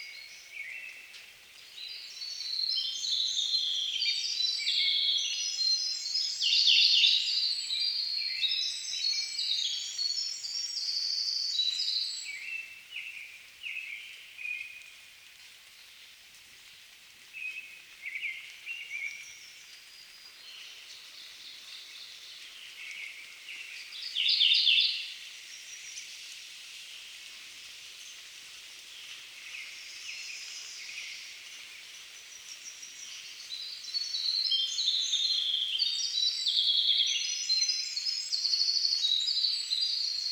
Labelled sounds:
Mourning Warbler (Geothlypis philadelphia)
- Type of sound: song